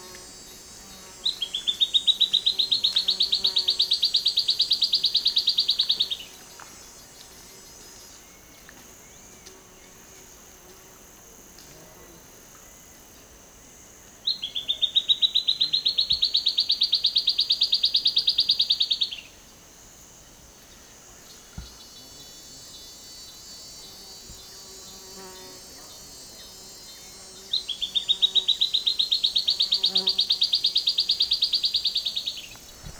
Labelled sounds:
Silvered Antbird (Sclateria naevia)
- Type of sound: song